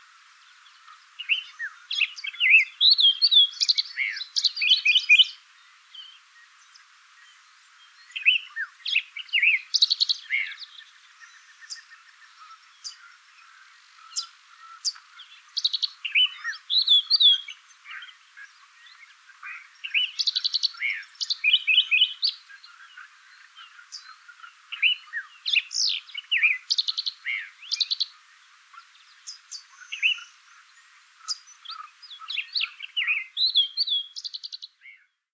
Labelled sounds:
White-throated Robin-Chat (Cossypha humeralis)
- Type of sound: song